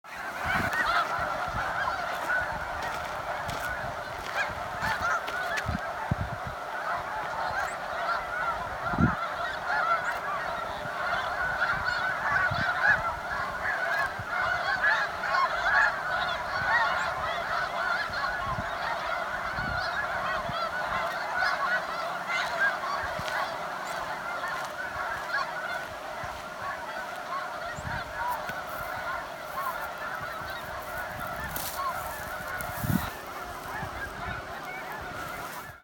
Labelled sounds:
Snow Goose (Anser caerulescens)
- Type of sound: call
- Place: Jumbo Reservoir, Logan Cty, Colorado, United States
- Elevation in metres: 1100
- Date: 2019-11-02 13:00
- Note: Natural vocalizations of about 5,000 Snow Geese on the reservoir near the edge. Reservoir was about 75% frozen. There were Ross's Geese in the group, but I couldn't isolate their calls vs. the Snow Geese